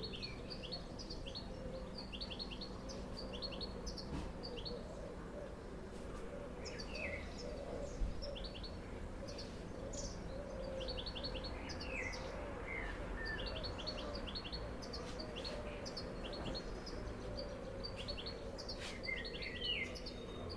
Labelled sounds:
European Goldfinch (Carduelis carduelis)
- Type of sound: song